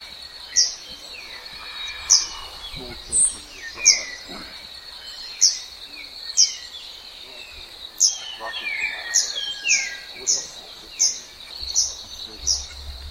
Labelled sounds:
Olive-capped Flowerpecker (Dicaeum nigrilore)
- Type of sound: call
- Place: Mount Kitanglad, Mindanao, Philippines
- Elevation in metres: 2500
- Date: 2015-01-20 07:00